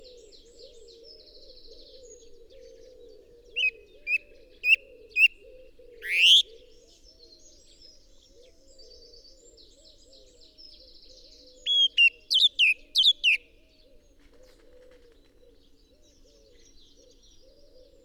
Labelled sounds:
Song Thrush (Turdus philomelos)
- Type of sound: song
- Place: Ryedale District (near Helperthorpe), North Yorkshire, England, United Kingdom
- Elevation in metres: 80
- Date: 2017-06-22 05:30